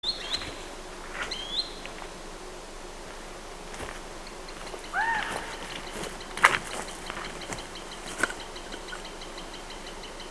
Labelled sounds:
Northern Raven (Corvus corax)
- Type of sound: begging call
- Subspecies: kamtschaticus
- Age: juvenile
- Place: Khonuu, Momskiy Natsional'nyy Ulus, Respublika Sakha (Yakutiya), Russian Federation
- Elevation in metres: 200
- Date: 2021-07-23 10:00